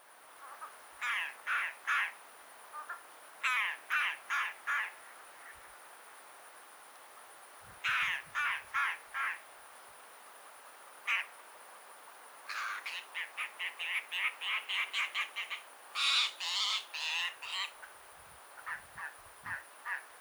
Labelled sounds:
Broad-billed Roller (Eurystomus glaucurus)
- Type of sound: call
- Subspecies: afer
- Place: Bani (Toubacouta), Fatick, Senegal
- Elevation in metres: 20
- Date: 2017-06-17 18:00
- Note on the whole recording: Two birds calling while perched and flying around, at one point mobbing a Purple (Rufous-crowned) Roller